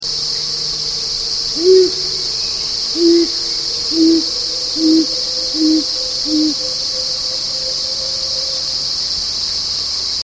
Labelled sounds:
Black-hooded Coucal (Centropus steerii)
- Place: Sablayan Penal Colony, Mindoro, Philippines
- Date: 2009-05-09 15:00